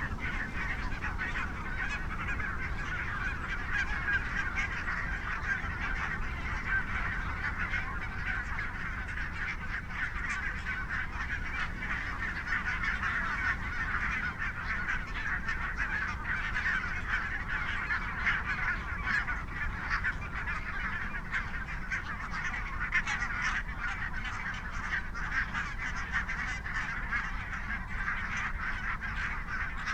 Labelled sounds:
Barnacle Goose (Branta leucopsis)